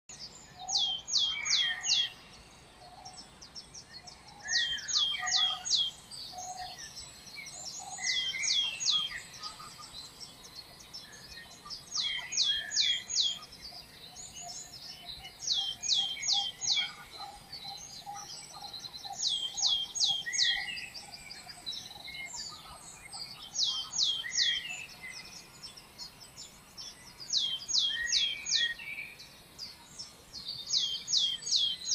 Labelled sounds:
Willow Tit (Poecile montanus)
- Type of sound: song
- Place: Dahme-Spreewald (near Heidesee), Brandenburg, Germany
- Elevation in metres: 40
- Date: 2016-04-21 05:50